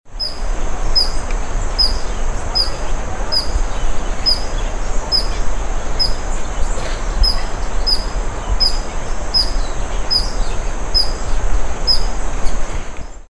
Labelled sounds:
White-vented Plumeleteer (Chalybura buffonii)
- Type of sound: song?
- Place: Minca, Magdalena, Colombia
- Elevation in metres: 750
- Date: 2010-01-22 10:40
- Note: Human noises in BG